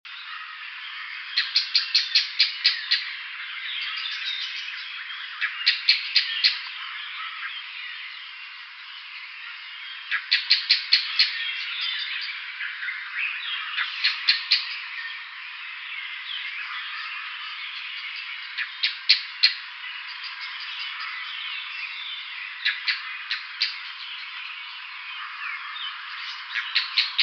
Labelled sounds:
Abyssinian Thrush (Turdus abyssinicus)
- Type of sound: call
- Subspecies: abyssinicus
- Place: Kitisuru, Nairobi, Kenya
- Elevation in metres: 1740
- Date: 2014-10-30 18:30
- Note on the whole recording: Common call at dusk